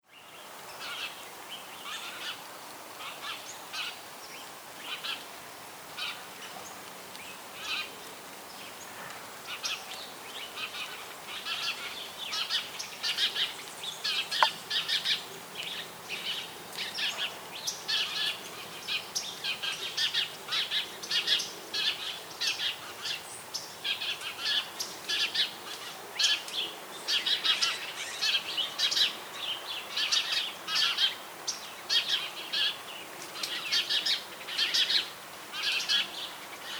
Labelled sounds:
House Sparrow (Passer domesticus)
- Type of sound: call
- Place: Oakley, Contra Costa County, California, United States
- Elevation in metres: 0
- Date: 2021-11-27 11:00
- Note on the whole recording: A small flock of in a residential backyard near a small waterway that reached the delta. Vocal interactions appear to intensify. High filter pass in Audacity